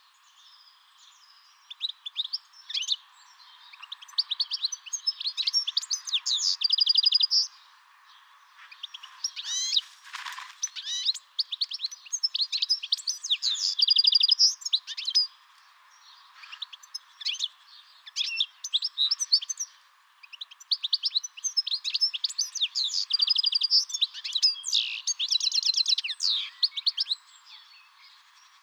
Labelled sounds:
European Goldfinch (Carduelis carduelis)